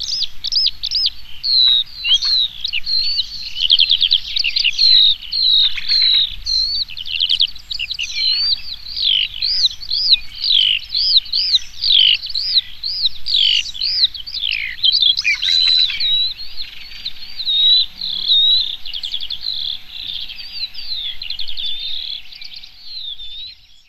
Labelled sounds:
Eurasian Skylark (Alauda arvensis)
- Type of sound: song